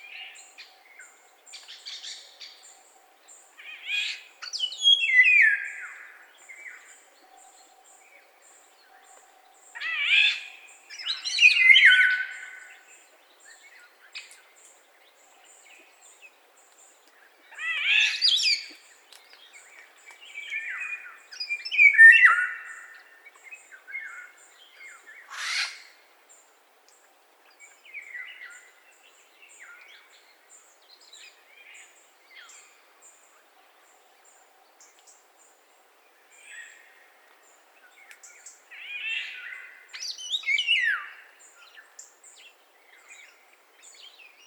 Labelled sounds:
Eurasian Golden Oriole (Oriolus oriolus)